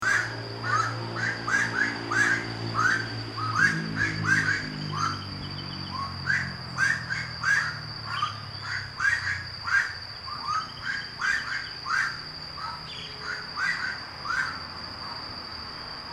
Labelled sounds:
Slaty-breasted Wood Rail (Aramides saracura)
- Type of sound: duet, song
- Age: adult
- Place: Foz do Iguaçu, Foz do Iguaçu, Paraná, Brazil
- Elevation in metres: 180
- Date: 2020-09-30 06:45